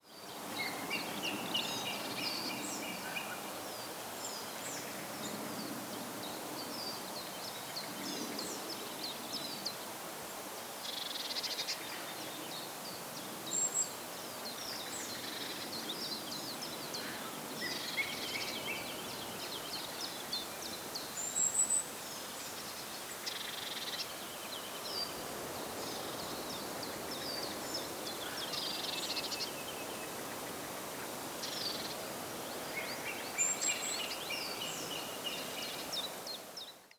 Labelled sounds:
Booted Eagle (Hieraaetus pennatus)
- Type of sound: call
- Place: Fridefont, Cantal, Auvergne Rhône-Alpes, France
- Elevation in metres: 850
- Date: 2016-04-10 10:40